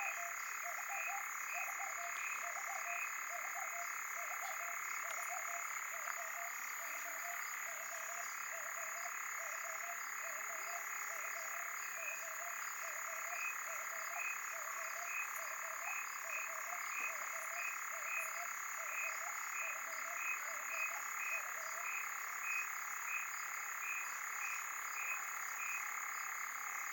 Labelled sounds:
Long-tailed Nightjar (Caprimulgus climacurus)
- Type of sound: song